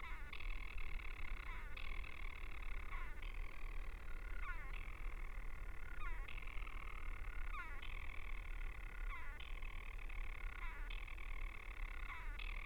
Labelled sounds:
European Storm Petrel (Hydrobates pelagicus)
- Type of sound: song